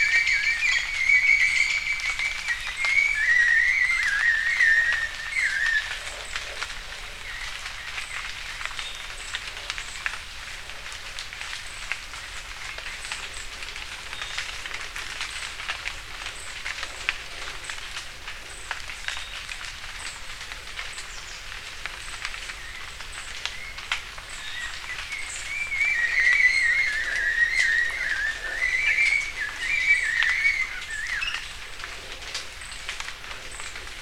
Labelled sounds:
Blue-bellied Parrot (Triclaria malachitacea)
- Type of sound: call